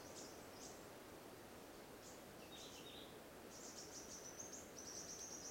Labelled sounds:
Green-crowned Warbler (Phylloscopus burkii)
- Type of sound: call
- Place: Fakim, Kiphire, Nagaland, India
- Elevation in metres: 1900
- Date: 2015-04-29 06:15